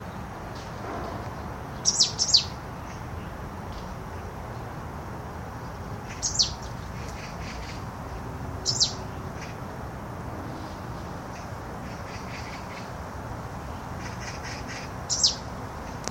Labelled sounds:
Marsh Tit (Poecile palustris)
- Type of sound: call
- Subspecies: hellmayri
- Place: Seoyundo Park, South Korea
- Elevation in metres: 10
- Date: 2015-10-08 09:00